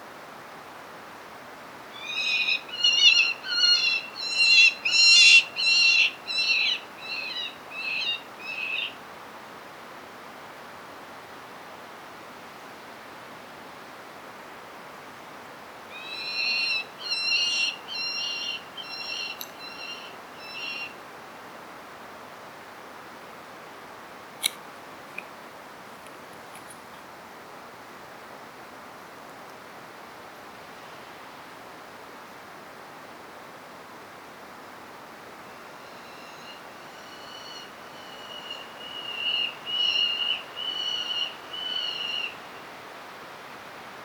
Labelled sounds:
Peregrine Falcon (Falco peregrinus)
- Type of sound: alarm call
- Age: adult
- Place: Owen's Gorge, Mono County, California, United States
- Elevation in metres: 1800
- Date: 2022-07-31 08:00